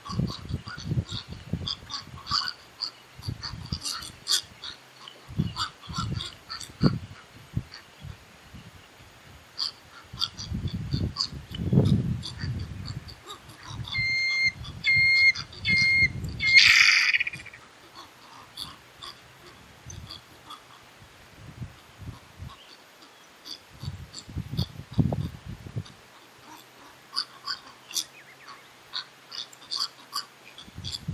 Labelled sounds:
Whistling Heron (Syrigma sibilatrix)